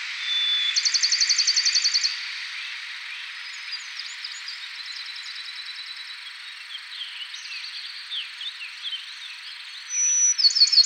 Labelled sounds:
Bachman's Sparrow (Peucaea aestivalis)
- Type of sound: song